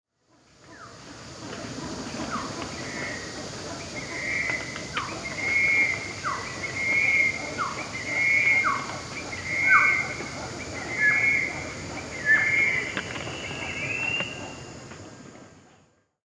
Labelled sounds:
Moluccan Monarch (Symposiachrus bimaculatus)
- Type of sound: song
- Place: Weda, Central Halmahera, North Maluku, Indonesia
- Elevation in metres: 80
- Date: 2019-09-01 08:30